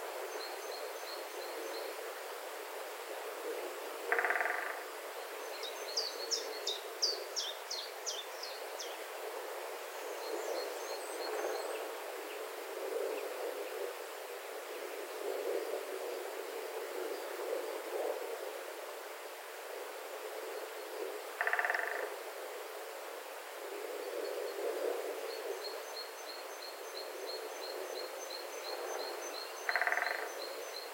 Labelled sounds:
Great Spotted Woodpecker (Dendrocopos major)
- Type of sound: drumming